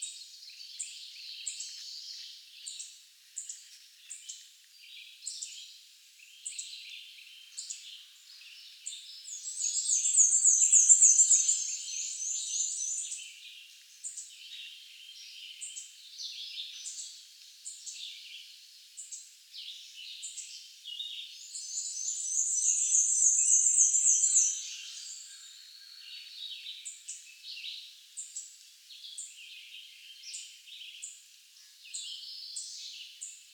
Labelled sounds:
Black-and-white Warbler (Mniotilta varia)
- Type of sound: song